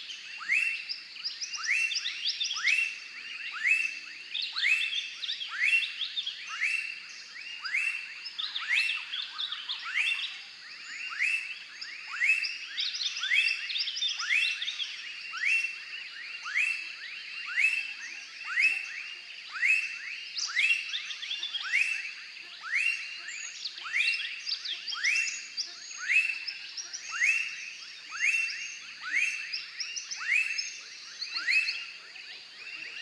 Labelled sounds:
Blue-faced Honeyeater (Entomyzon cyanotis)
- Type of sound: song